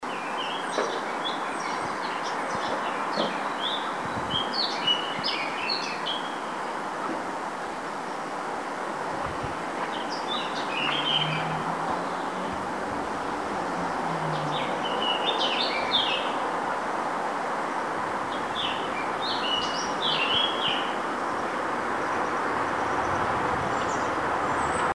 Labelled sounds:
Eurasian Blackcap (Sylvia atricapilla)
- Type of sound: song
- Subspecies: atricapilla
- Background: Dunnock (Prunella modularis)
- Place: Acton, London, United Kingdom
- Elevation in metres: 10
- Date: 2012-01-29 09:45
- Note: Amazingly, a Blackcap singing in London, UK in January